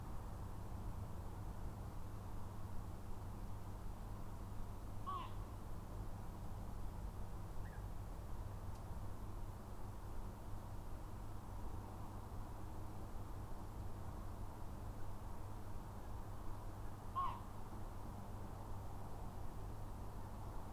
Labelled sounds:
Eurasian Bittern (Botaurus stellaris)
- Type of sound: nocturnal flight call
- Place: Marcel Paul (near Vaires-sur-Marne), Seine-et-Marne, Île-de-France, France
- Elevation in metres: 40
- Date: 2022-03-21 00:30